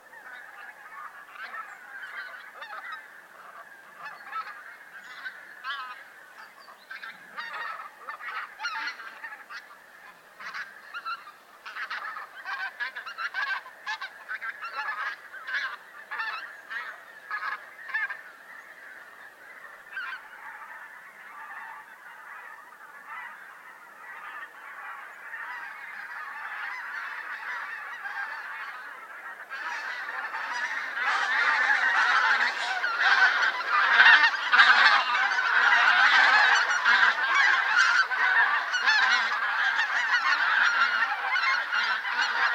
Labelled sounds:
Tundra Bean Goose (Anser serrirostris)
- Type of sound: flight call
- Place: Otmuchow, Silesia, Poland
- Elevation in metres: 200
- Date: 2019-10-25 17:25
- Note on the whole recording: flock, and unidentified bird in 1:04 (high whistling in flight)